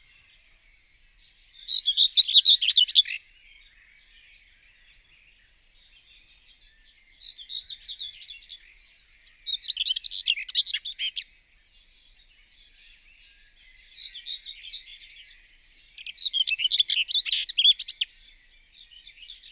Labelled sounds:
Common Whitethroat (Curruca communis)